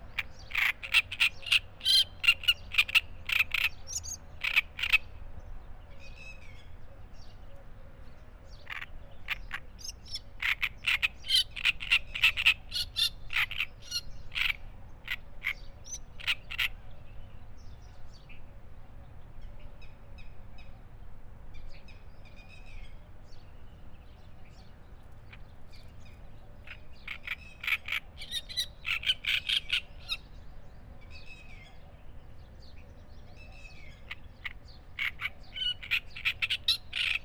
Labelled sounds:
Great Reed Warbler (Acrocephalus arundinaceus)
- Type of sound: song